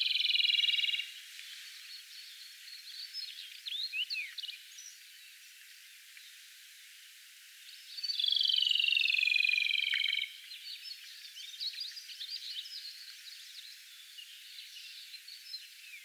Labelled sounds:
Rufous-tailed Robin (Larvivora sibilans)
- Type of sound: song